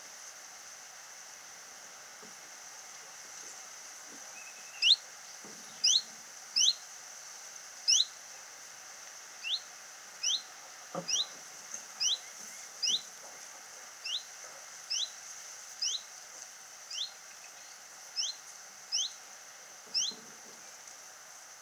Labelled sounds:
Common Chiffchaff (Phylloscopus collybita)
- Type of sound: call
- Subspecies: collybita
- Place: Coddstown, Wexford, County Wexford, Ireland
- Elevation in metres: 0
- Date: 2023-12-17 16:00